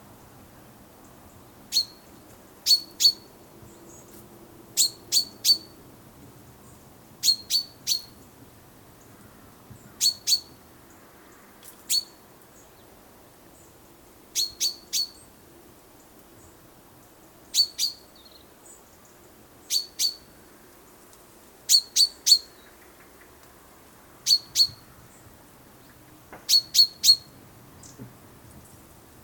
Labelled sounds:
Common Chaffinch (Fringilla coelebs)
- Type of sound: call
- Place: Gâvres, Morbihan, Bretagne, France
- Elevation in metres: 0
- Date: 2020-10-15 10:00